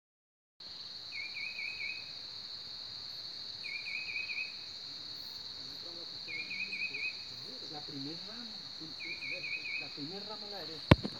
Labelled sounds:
Yellow-browed Shrike-Vireo (Vireolanius eximius)
- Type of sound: song
- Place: RNA Pauxi Pauxi, San Vicente de Chucurí, Santander, Colombia
- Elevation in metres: 1200
- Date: 2016-09-21 08:30